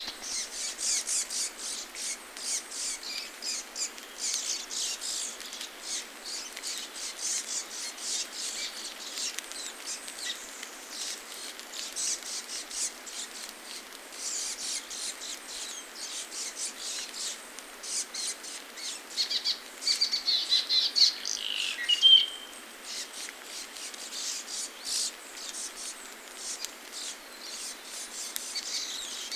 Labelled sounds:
Pipipi (Mohoua novaeseelandiae)
- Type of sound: call
- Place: Mount Aspiring National Park, Westland District, West Coast, New Zealand
- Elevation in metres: 600
- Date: 2014-01-05 09:00